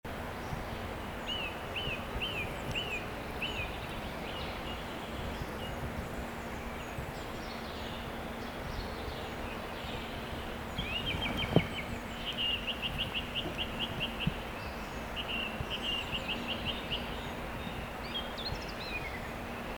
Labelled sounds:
Song Thrush (Turdus philomelos)
- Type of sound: song
- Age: adult
- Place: Lörrach (near Fröhnd), Freiburg, Baden-Württemberg, Germany
- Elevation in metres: 700
- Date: 2021-03-24 08:14
- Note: recording device Sony PCM-A10 no filtering deciduous forest habitat clear sky